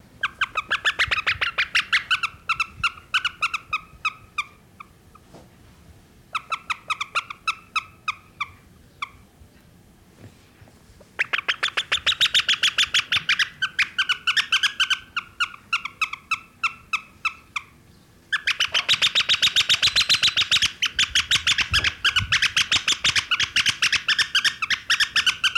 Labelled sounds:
Fairy Prion (Pachyptila turtur)
- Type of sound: song
- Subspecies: turtur
- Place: Oban, Halfmoon Bay, Stewart Is., New Zealand
- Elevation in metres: 5
- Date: 2010-02-15 10:00
- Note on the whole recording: This bird had struck the window of the South Seas Hotel. It was still alive and uttered this to be recorded for all posterity. Groovy man!